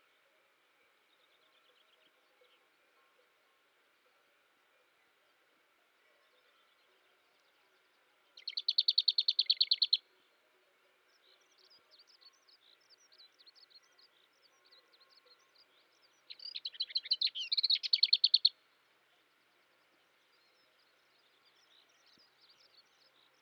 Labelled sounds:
Lesser Whitethroat (Curruca curruca)
- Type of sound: song